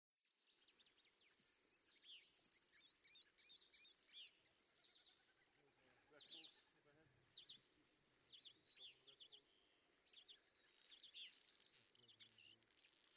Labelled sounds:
Blackpoll Warbler (Setophaga striata)
- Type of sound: song
- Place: Denali Highway, Denali Borough, Alaska, United States
- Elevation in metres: 750
- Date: 2016-06-07 10:30